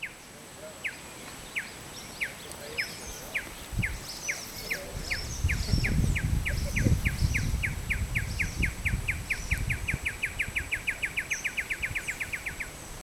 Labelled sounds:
Black-striped Sparrow (Arremonops conirostris)
- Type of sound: song
- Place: Parque Nacional Sierra Río Tinto, Honduras
- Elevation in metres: 350
- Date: 2012-06-18